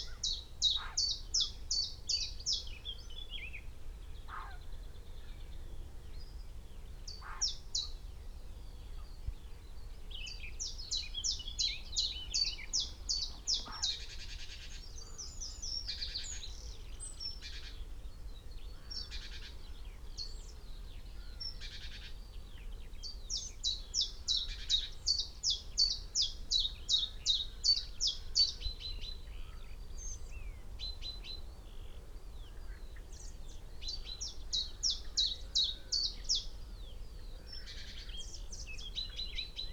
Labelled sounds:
Common Chiffchaff (Phylloscopus collybita)
- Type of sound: song